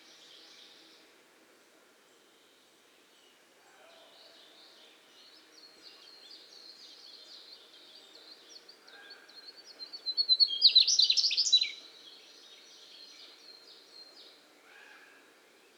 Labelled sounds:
Mugimaki Flycatcher (Ficedula mugimaki)
- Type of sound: song